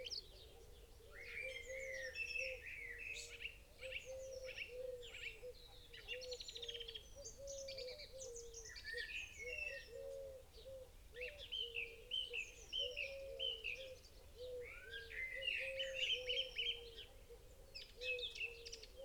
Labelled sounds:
Dunnock (Prunella modularis)
- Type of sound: song